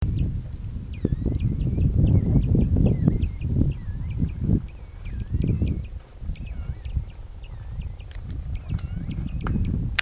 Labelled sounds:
Yucatan Bobwhite (Colinus nigrogularis)
- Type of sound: begging call, call
- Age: juvenile
- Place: Pista Aerea de Brus Laguna, Departamento de gracias a dios, Honduras
- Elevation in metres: 10
- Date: 2016-09-19 15:30